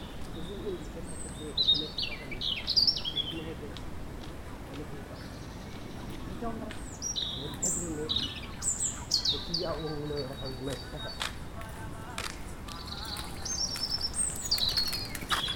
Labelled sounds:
European Robin (Erithacus rubecula)
- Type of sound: song